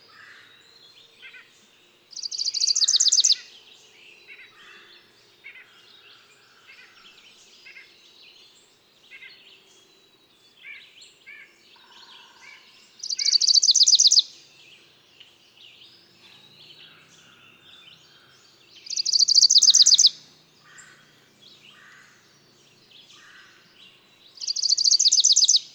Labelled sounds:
Cerulean Warbler (Setophaga cerulea)